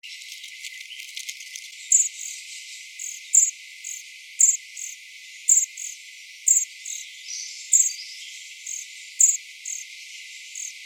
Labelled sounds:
European Pied Flycatcher (Ficedula hypoleuca)
- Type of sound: begging call
- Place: Cheboksary, gorod Cheboksary, Chuvashskaya Respublika, Russian Federation
- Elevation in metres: 70
- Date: 2015-06-22 14:00